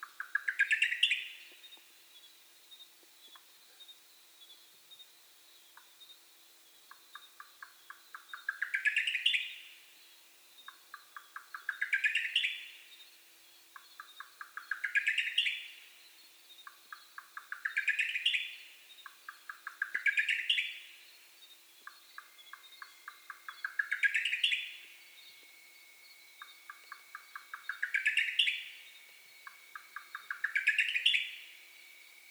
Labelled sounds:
Buff-collared Nightjar (Antrostomus ridgwayi)
- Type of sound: song